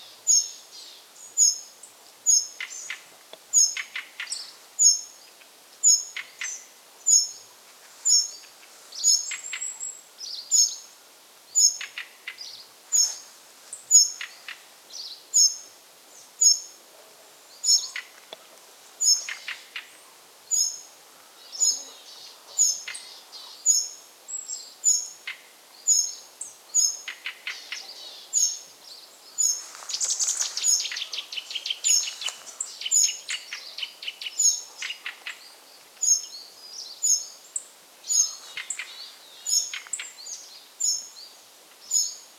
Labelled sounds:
White-throated Rock Thrush (Monticola gularis)
- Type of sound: alarm call